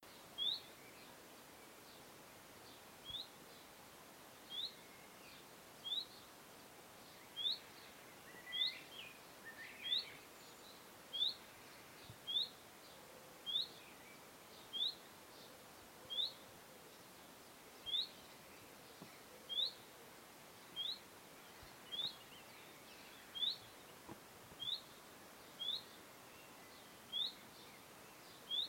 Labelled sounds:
Common Redstart (Phoenicurus phoenicurus)
- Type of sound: call
- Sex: male
- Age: adult
- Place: Reims, Marne, Grand Est, France
- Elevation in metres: 100
- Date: 2020-06-01 11:30